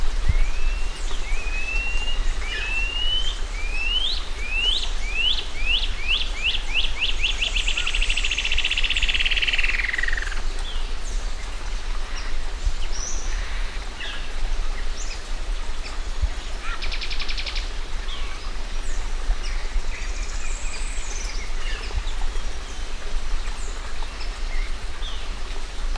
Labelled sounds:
Cinereous Antshrike (Thamnomanes caesius)
- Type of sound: call, song
- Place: Macarani, Bahia, Brazil
- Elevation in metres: 320
- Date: 2016-09-29 10:00